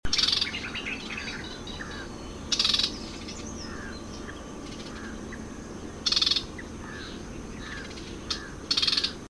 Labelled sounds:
Blyth's Reed Warbler (Acrocephalus dumetorum)
- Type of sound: call
- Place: saldi pond, India
- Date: 2012-01-04